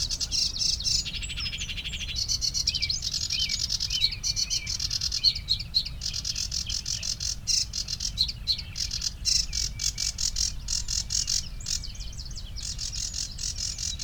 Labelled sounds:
Sedge Warbler (Acrocephalus schoenobaenus)
- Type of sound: song